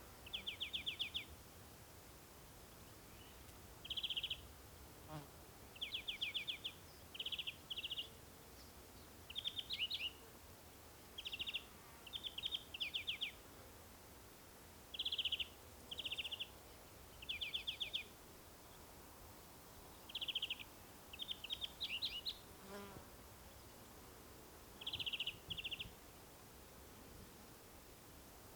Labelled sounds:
European Greenfinch (Chloris chloris)
- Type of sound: song